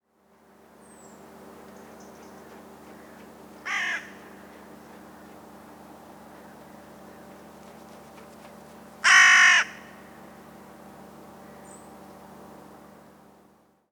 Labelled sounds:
Hooded Crow (Corvus cornix)
- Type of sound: flight call
- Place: Tartu, Tartu City, Tartu maakond, Estonia
- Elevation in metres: 70
- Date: 2023-09-10 07:30